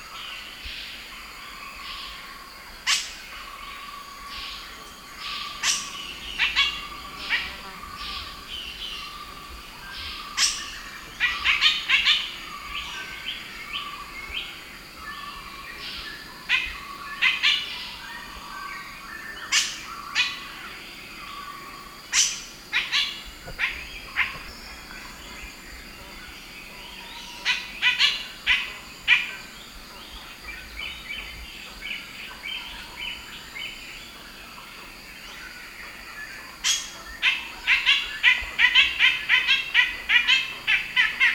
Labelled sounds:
White-throated Bulbul (Alophoixus flaveolus)